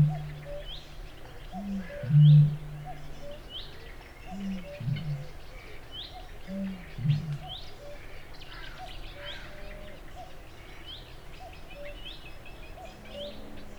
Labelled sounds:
Eurasian Bittern (Botaurus stellaris)
- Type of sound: song